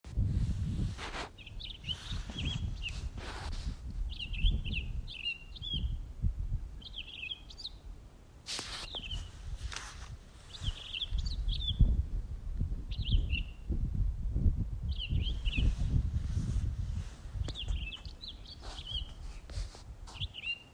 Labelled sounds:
Townsend's Solitaire (Myadestes townsendi)
- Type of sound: song
- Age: adult
- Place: Abilene, Taylor County, Texas, United States
- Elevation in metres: 650
- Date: 2021-01-03 10:00
- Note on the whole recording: Recording was amplified and changed from MP4 to MP3 format. Native juniper predominated. Was on part of the Callahan Divide which has a higher elevation than the surrounding terrain